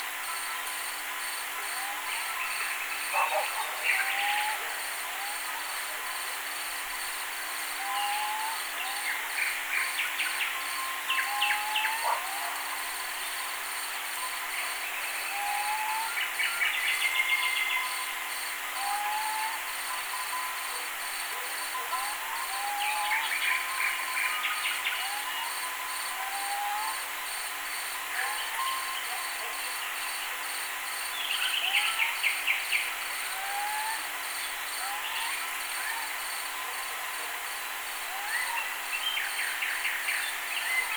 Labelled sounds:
Little Owl (Athene noctua)
- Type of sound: alarm call, call
- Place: Hotel El Horcajo (near Montecorto), Málaga, Andalusia, Spain
- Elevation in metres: 440
- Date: 2023-04-21 21:00